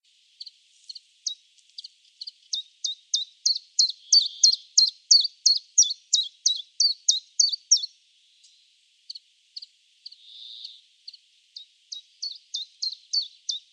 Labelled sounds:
Common Chiffchaff (Phylloscopus collybita)
- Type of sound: song
- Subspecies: abietinus
- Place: Sorsele, Västerbottens län, Sweden
- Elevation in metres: 420
- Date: 2016-06-16 11:00